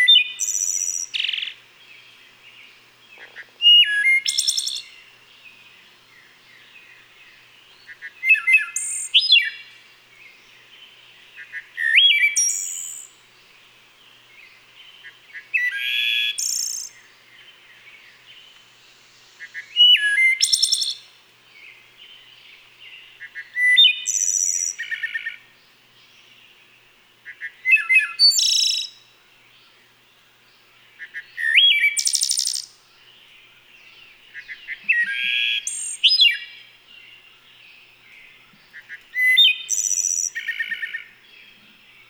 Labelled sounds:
Wood Thrush (Hylocichla mustelina)
- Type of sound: dawn song